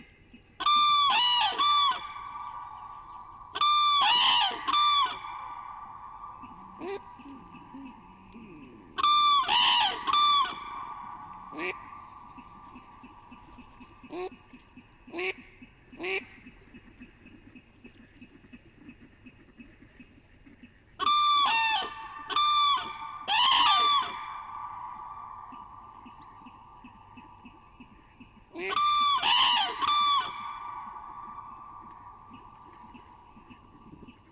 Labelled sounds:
Common Crane (Grus grus)
- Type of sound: song
- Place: F.d. Hässlinge sjö, Trögden, Uppland, Sweden
- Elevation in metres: 20
- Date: 2017-04-17 05:16
- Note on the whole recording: Two song bouts with a long pause inbetween, one starting 00:00 the second one 03:35. Sänd till Thorsten J. S. Balsby för användning på Naturstyrelsen